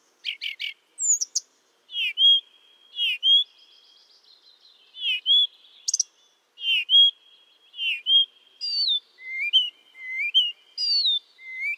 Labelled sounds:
Blyth's Reed Warbler (Acrocephalus dumetorum)
- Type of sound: song